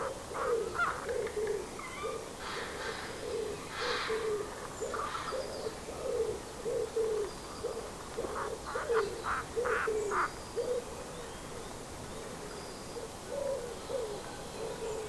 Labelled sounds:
Eurasian Jay (Garrulus glandarius)